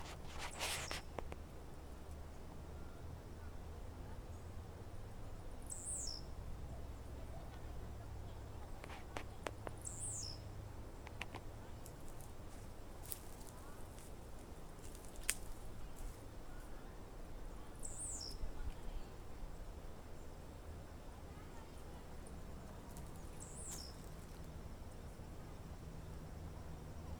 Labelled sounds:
Blue-black Grassquit (Volatinia jacarina)
- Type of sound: song
- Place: Caldas, Antioquia, Colombia
- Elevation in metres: 1900
- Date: 2013-11-19 13:40